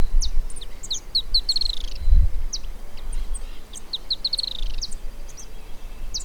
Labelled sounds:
Firewood-gatherer (Anumbius annumbi)
- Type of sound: song
- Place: Soldini, Rosario, Santa Fe, Argentina
- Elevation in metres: 40
- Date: 2023-03-19 07:46